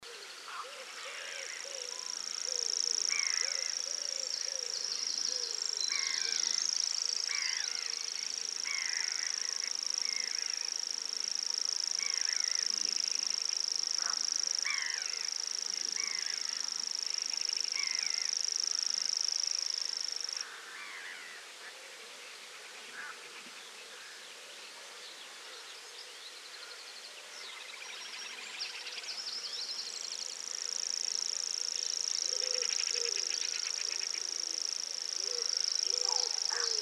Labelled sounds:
Common Grasshopper Warbler (Locustella naevia)
- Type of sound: song
- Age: adult
- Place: East Bank, Cley NNT Reserve, North Norfolk District, Norfolk, England, United Kingdom
- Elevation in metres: 0
- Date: 2021-07-11 06:20